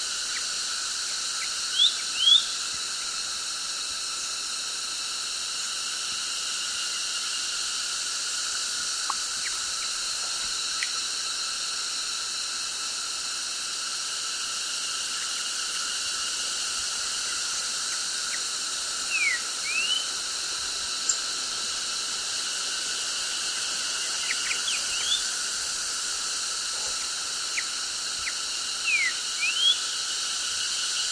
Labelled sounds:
Sulawesi Drongo (Dicrurus montanus)
- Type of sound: song
- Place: Lore Lindu National Park, Sulawesi, Indonesia
- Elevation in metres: 1900
- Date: 2013-09-29 09:00